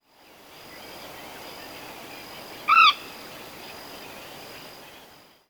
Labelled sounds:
Common Moorhen (Gallinula chloropus)
- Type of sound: call
- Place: Marjal dels Moros (Sagunt), Valencia, Comunidad Valenciana, Spain
- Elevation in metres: 0
- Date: 2020-06-18 05:40